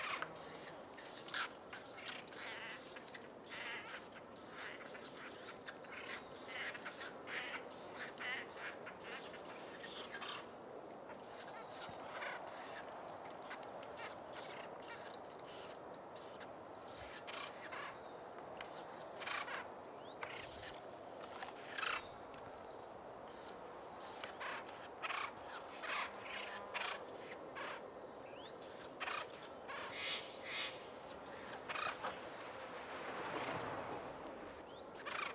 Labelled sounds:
Acorn Woodpecker (Melanerpes formicivorus)